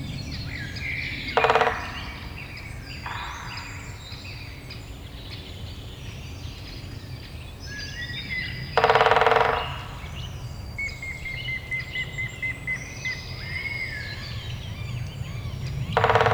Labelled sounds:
Great Spotted Woodpecker (Dendrocopos major)